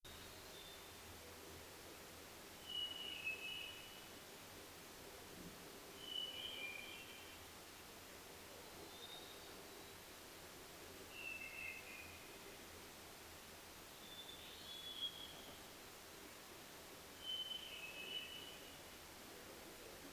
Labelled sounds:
Hermit Thrush (Catharus guttatus)
- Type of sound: song
- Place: Zion National Park, Washington, Utah, United States
- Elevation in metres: 1500
- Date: 2013-05-11 20:00
- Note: Distant bird recorded in a slot canyon at dusk